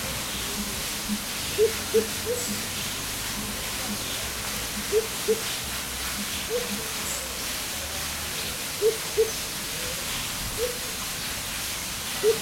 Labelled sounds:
Lesson's Motmot (Momotus lessonii)